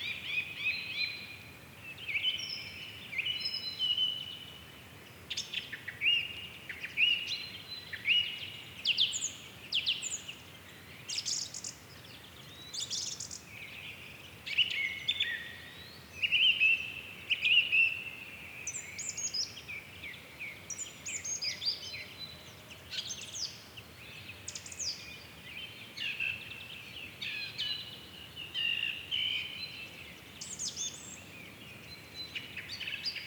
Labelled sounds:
Song Thrush (Turdus philomelos)
- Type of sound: song